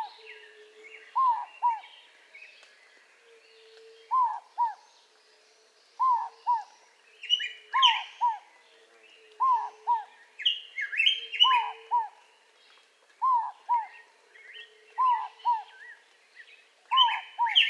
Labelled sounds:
Inca Dove (Columbina inca)
- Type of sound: song